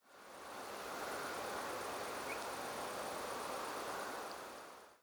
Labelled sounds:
Spotted Crake (Porzana porzana)
- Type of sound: nocturnal flight call
- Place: Tarnos, Landes, Nouvelle-Aquitaine, France
- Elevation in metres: 40
- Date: 2021-09-04 00:09